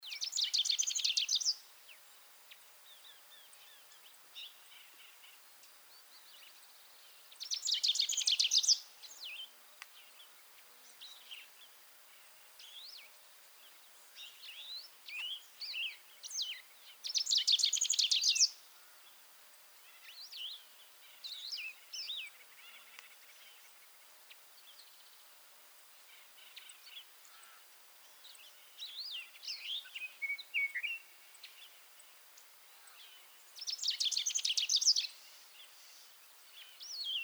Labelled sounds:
Rufous-crowned Sparrow (Aimophila ruficeps)
- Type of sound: song
- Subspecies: scottii
- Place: North Fork, Cave Creek Canyon, Chiricahua Mountains, Cochise County, Arizona, United States
- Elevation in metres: 1900
- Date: 2012-07-29 06:58